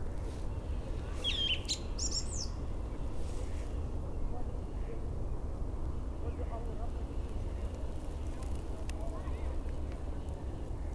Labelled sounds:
Song Thrush (Turdus philomelos)
- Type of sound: song